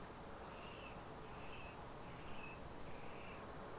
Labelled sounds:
Water Rail (Rallus aquaticus)
- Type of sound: nocturnal flight call
- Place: Clevedon, North Somerset, England, United Kingdom
- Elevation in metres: 10
- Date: 2020-05-20 23:27